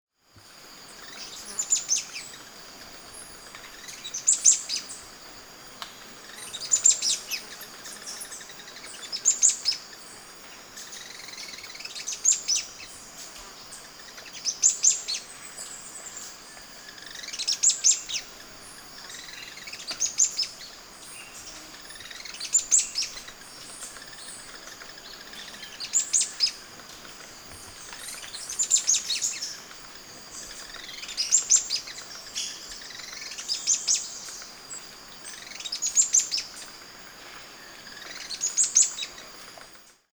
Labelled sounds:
Streaked Xenops (Xenops rutilans)
- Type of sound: song
- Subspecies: heterurus
- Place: Wildsumaco, 5km NW Guagua Sumaco, Napo, Ecuador
- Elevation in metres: 1450
- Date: 2011-02-27 10:15